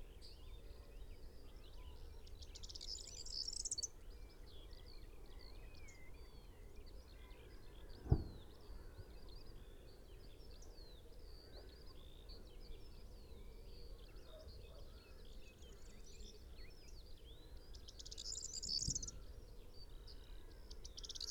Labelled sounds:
Corn Bunting (Emberiza calandra)
- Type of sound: song